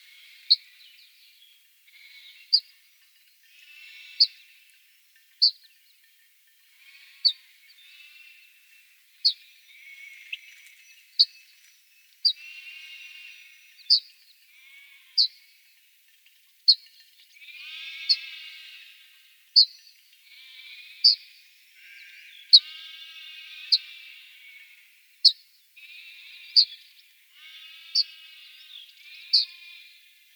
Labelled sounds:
Ortolan Bunting (Emberiza hortulana)
- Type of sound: call
- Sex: male
- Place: Izvoarele, Comuna Izvoarele, Județul Tulcea, Romania
- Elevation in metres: 170
- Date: 2014-05-04 18:30